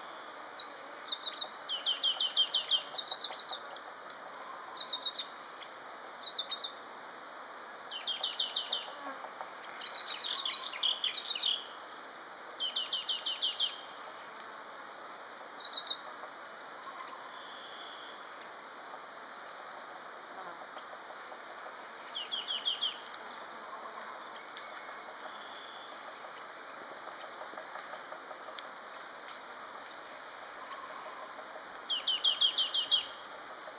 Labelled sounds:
Fire-capped Tit (Cephalopyrus flammiceps)